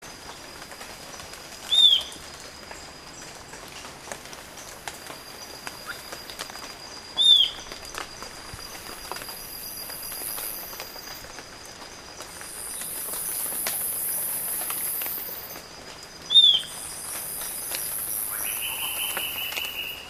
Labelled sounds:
Ochre-breasted Antpitta (Grallaricula flavirostris)
- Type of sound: song
- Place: Reserva Natural río Ñambí, Vereda el Barro, Altaquer, Barbacoas, Nariño., Colombia
- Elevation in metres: 1400
- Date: 2016-08-16 06:30
- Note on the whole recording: Bird responding to playback right after dawn and singing from a fairly open viny tangle about 2 meters off the ground